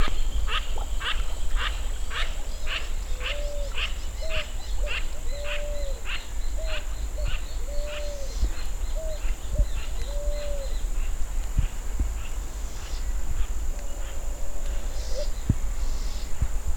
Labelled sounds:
Yellow-billed Teal (Anas flavirostris)
- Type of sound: alarm call, flight call
- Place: Victoria, Entre Ríos, Argentina
- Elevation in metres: 10
- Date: 2022-07-19 13:00